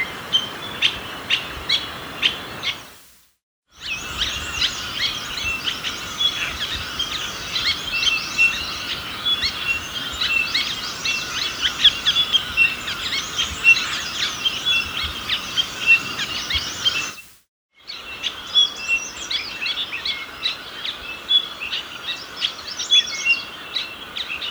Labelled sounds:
Black Bulbul (Hypsipetes leucocephalus)